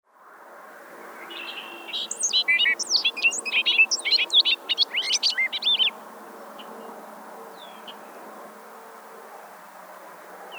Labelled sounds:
Bobolink (Dolichonyx oryzivorus)
- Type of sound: flight call, song
- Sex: male
- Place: Cap-Saint-Ignace, Montmagny, Québec, Canada
- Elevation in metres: 70
- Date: 2017-05-20 17:28
- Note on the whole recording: Singing in flight and from a wire. Habitat: field